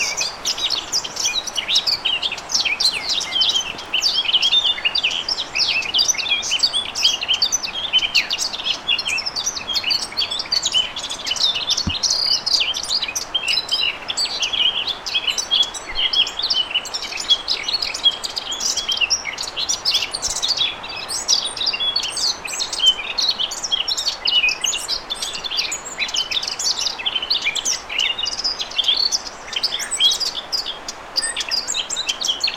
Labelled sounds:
Eurasian Blackcap (Sylvia atricapilla)
- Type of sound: call, song
- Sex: female, male
- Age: adult
- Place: Arrondissement de Poitiers (near Poitiers), Vienne, Nouvelle-Aquitaine, France
- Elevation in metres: 80
- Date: 2021-04-23 10:00
- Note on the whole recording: River bank. Two pairs of blackcaps are fighting for a place or a territory. Vocalisations from the 4 birds